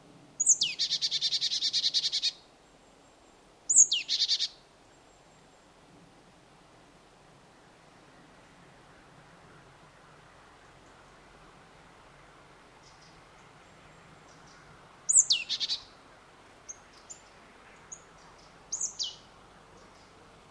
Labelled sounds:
Marsh Tit (Poecile palustris)
- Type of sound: call